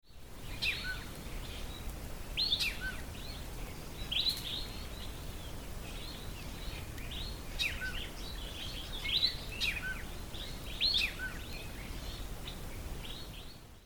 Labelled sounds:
Black-backed Puffback (Dryoscopus cubla)
- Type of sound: call
- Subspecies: hamatus
- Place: Inhaca island, Mozambique
- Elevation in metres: 10
- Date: 2010-08-08 07:15